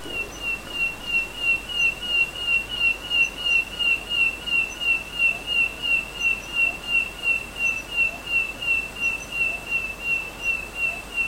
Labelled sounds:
Common Cicadabird (Edolisoma tenuirostre)
- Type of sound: call, song
- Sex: male
- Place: Old Boonjie Road, Topaz, Tablelands Regional, Queensland, Australia
- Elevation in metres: 800
- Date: 2020-11-01 09:30
- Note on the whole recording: Calling well from beside the house, the rainforest type whistled song, not the buzzy dry country version